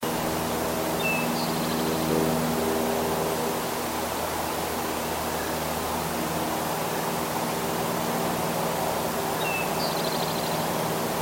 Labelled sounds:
Eastern Towhee (Pipilo erythrophthalmus)
- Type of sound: song
- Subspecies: erythrophthalmus
- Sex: male
- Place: Brinton Brook Sanctuary, Croton, New York, United States
- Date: 2013-04-28 17:00
- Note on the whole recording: Male singing; not sure if this is a common or regular breeder